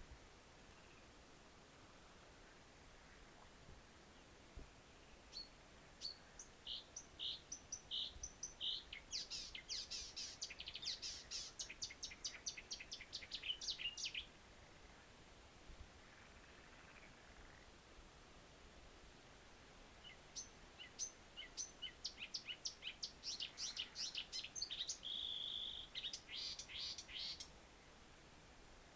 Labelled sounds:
Marsh Warbler (Acrocephalus palustris)
- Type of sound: song